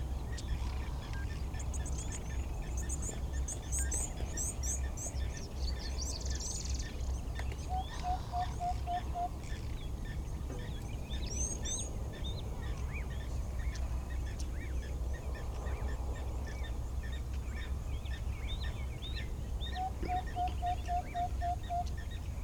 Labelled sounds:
Acacia Pied Barbet (Tricholaema leucomelas)
- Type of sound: call